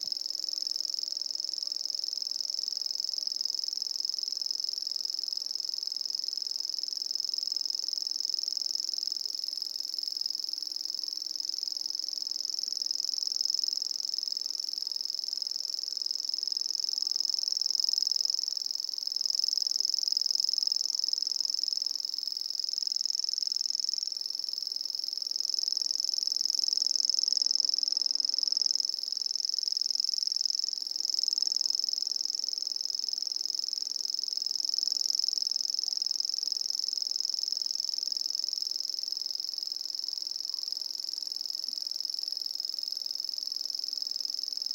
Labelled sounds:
Common Grasshopper Warbler (Locustella naevia)
- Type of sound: song